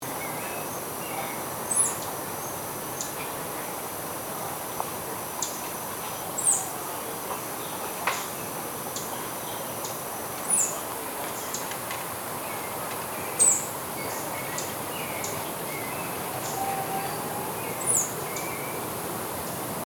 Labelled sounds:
Orangequit (Euneornis campestris)
- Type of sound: call
- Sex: male
- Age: adult
- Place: Hotel Mockingbird Hill, Drapers, Portland Parish, Jamaica
- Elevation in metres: 130
- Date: 2024-02-10 17:00
- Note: About 5m away on forested grounds of hotel